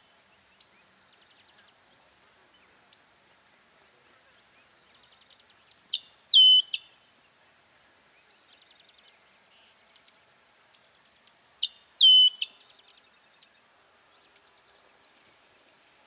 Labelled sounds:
Rufous-winged Sparrow (Peucaea carpalis)
- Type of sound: song